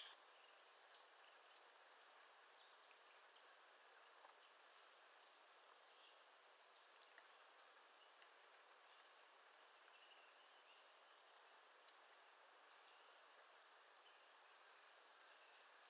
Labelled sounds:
Eared Quetzal (Euptilotis neoxenus)